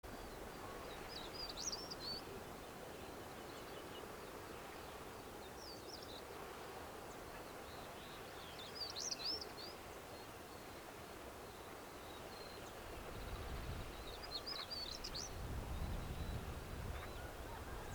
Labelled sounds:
Siberian Stonechat (Saxicola maurus)
- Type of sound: song
- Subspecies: variegatus
- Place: Lerik, Ardabil Province, Azerbaijan
- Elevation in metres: 2200
- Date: 2019-04-10 08:00